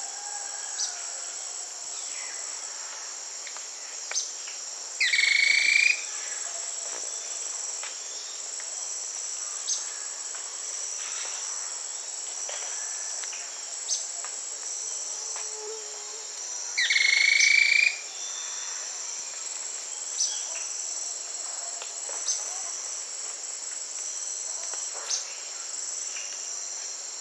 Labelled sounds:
Johannes's Tody-Tyrant (Hemitriccus iohannis)
- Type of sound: song